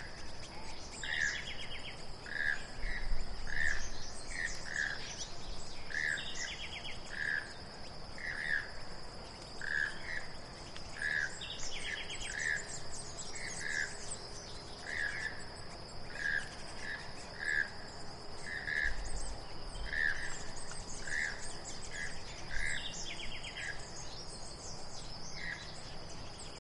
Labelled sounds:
Choco Toucan (Ramphastos brevis)
- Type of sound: song